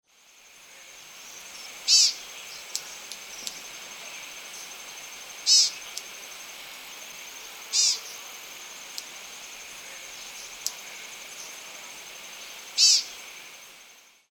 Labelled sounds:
White-browed Gnatcatcher (Polioptila bilineata)
- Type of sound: call
- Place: Esmeraldas: Playa de Oro, village and vicinity, Río Santiago, Ecuador
- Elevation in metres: 60
- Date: 1996-08-25
- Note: Moore et al. 2013: Bird Sounds of Ecuador DVD Pair. Intervals partially shortened